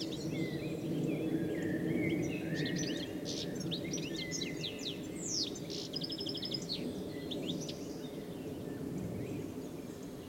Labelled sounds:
European Goldfinch (Carduelis carduelis)
- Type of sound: song